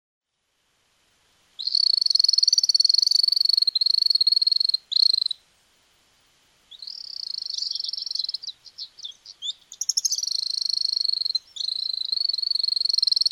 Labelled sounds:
Lark-like Brushrunner (Coryphistera alaudina)
- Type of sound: song
- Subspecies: alaudina
- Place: Argentina San Javier (Colonia Teresa), arroyo Saladillo, Santa Fe, Argentina